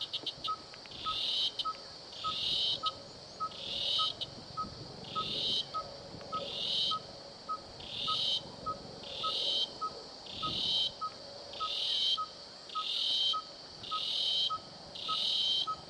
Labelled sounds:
Yellow-fronted Tinkerbird (Pogoniulus chrysoconus)
- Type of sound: song
- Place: Hwange, Matabeleland North, Zimbabwe
- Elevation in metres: 950
- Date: 2014-11-19 09:30